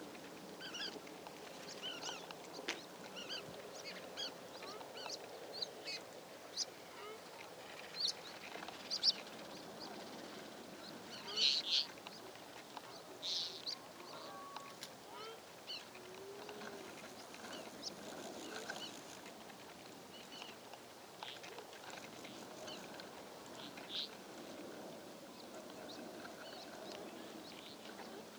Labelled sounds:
Pere David's Snowfinch (Pyrgilauda davidiana)
- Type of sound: flight call
- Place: Ögiy, Ulziit, Arkhangai, Mongolia
- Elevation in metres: 1300
- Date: 2022-09-09 07:00